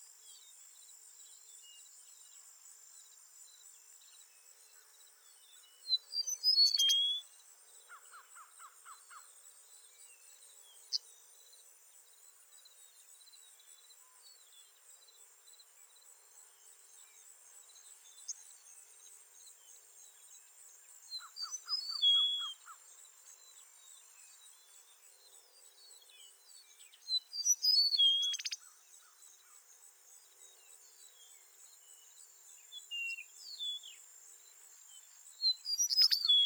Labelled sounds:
Eastern Meadowlark (Sturnella magna)